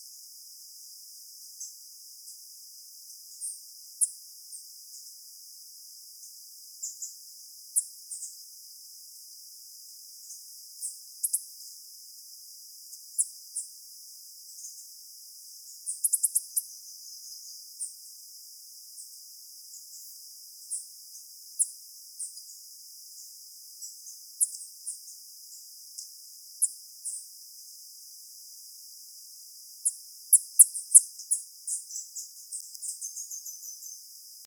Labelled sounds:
Blue-necked Tanager (Stilpnia cyanicollis)
- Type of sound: call